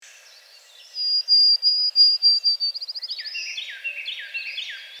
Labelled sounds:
Prairie Warbler (Setophaga discolor)
- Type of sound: song
- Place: Buffalo Creek, Ouachita NF, Scott Co., Arkansas, United States
- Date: 2009-04-28 09:10
- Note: atypical song strophe